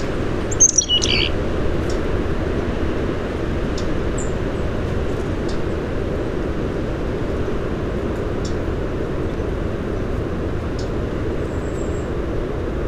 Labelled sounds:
Carolina Chickadee (Poecile carolinensis)